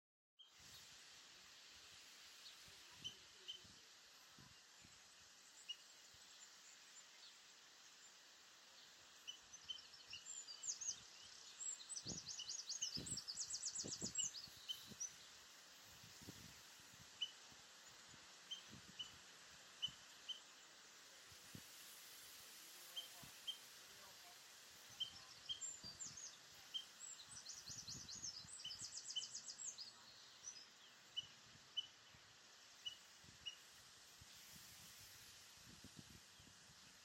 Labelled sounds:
Water Rail (Rallus aquaticus)
- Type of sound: call
- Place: Cacia, Aveiro, Aveiro, Portugal
- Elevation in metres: 0
- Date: 2019-09-26 10:00